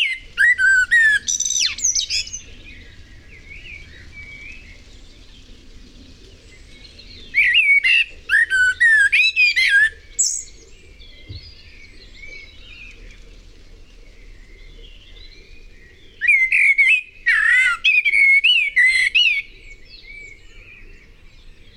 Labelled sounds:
Common Blackbird (Turdus merula)
- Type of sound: song